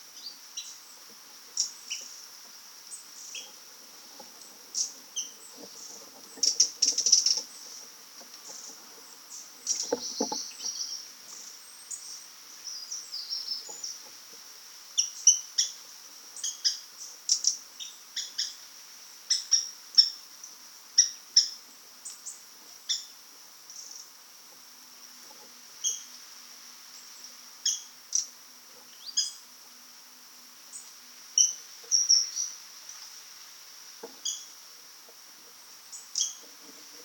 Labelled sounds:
Water Rail (Rallus aquaticus)